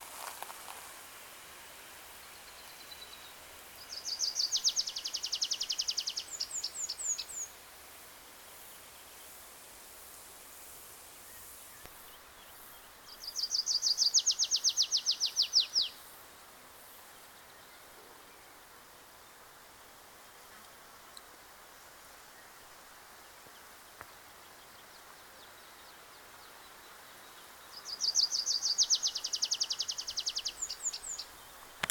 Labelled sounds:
Tree Pipit (Anthus trivialis)
- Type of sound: song
- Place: between Nieuwkanaal and Zwarte Veldkanaal, Amsterdamse Waterleidingduinen, Noord-Holland, Netherlands
- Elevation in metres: 10
- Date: 2023-06-14 09:00